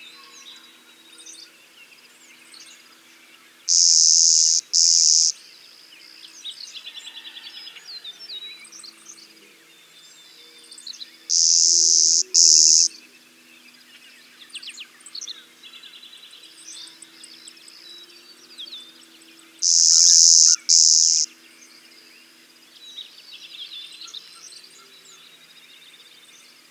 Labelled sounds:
Clay-colored Sparrow (Spizella pallida)
- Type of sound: song